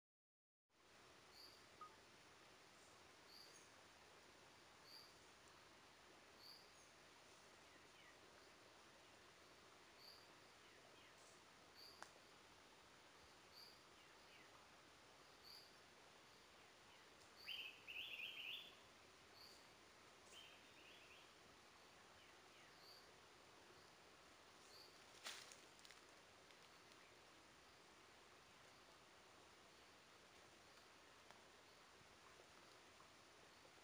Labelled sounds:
Araripe Manakin (Antilophia bokermanni)
- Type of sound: song
- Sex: male
- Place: Levada do Urubu, Crato, Ceará, Brazil
- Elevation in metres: 750
- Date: 2018-11-21 15:30